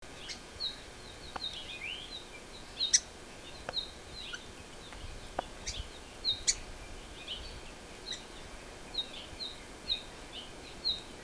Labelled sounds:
Maui Alauahio (Paroreomyza montana)
- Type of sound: call
- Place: Waikamoi Reserve, Haleakala, Maui Island, Hawaii, United States
- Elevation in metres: 1850
- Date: 2010-06-21